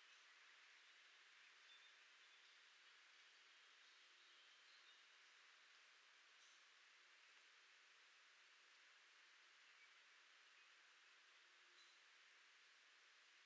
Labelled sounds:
Brown-backed Solitaire (Myadestes occidentalis)
- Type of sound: song